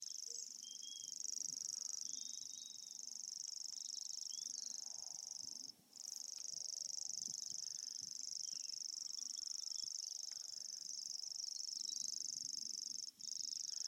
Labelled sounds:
Common Grasshopper Warbler (Locustella naevia)
- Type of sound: song
- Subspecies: naevia
- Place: Winmarleigh Moss, Fylde, Lancashire, England, United Kingdom
- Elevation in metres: 10
- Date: 2012-05-30 22:00